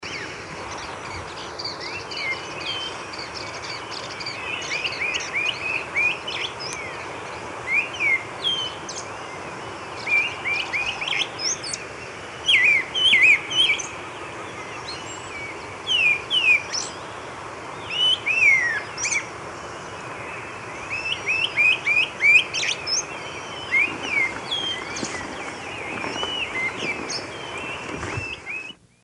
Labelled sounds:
Great Thrush (Turdus fuscater)
- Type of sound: song
- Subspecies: quindio
- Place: Pichincha: Pasochoa, Ecuador
- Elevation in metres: 2900
- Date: 1993-03-28